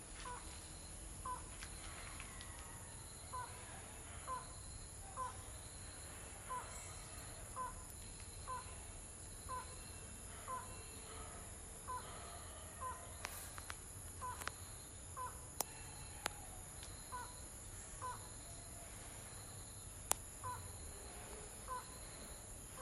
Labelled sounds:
Slaty-legged Crake (Rallina eurizonoides)
- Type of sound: call
- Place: badureliya western province, Sri Lanka
- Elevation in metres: 30
- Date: 2020-03-09 06:00